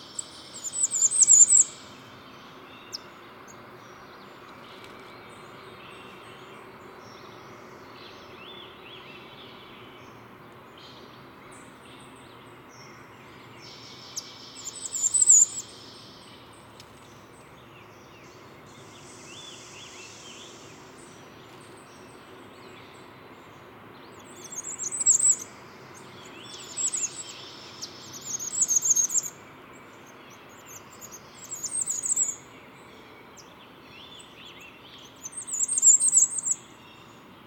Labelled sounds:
Bay-breasted Warbler (Setophaga castanea)
- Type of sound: song